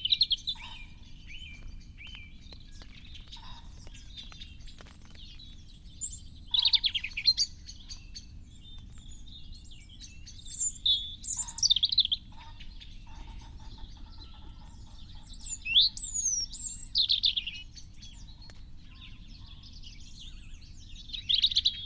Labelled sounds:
European Robin (Erithacus rubecula)
- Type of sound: song